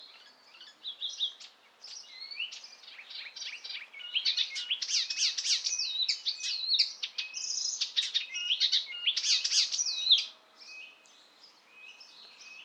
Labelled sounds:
Icterine Warbler (Hippolais icterina)
- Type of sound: song
- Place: Arrondissement de Dunkerque (near Looberghe), Nord, Hauts-de-France, France
- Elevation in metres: 0
- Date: 2021-07-10 21:00